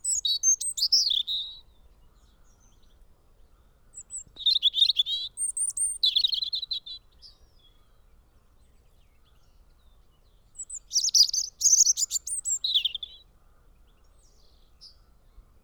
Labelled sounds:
European Robin (Erithacus rubecula)
- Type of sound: song